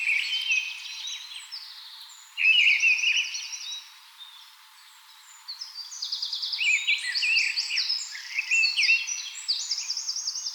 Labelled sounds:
Mistle Thrush (Turdus viscivorus)
- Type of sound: song